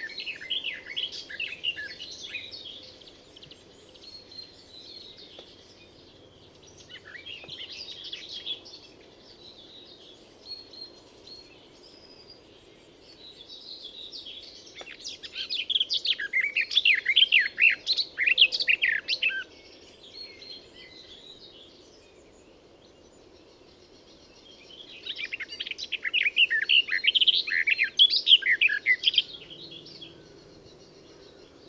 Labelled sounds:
Garden Warbler (Sylvia borin)
- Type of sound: song